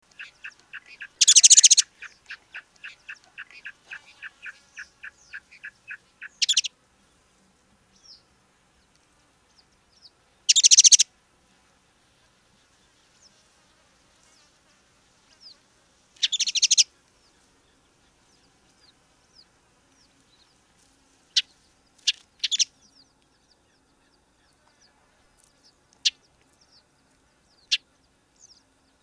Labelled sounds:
Shining Sunbird (Cinnyris habessinicus)
- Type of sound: call
- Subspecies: habessinicus
- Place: Lake Beseka lava fields, Ethiopia
- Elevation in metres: 950
- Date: 2014-12-27 07:30
- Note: natural vocalization; calls from a female bird perched in a small patch of low, dense shrubbery at the edge of an extensive lava field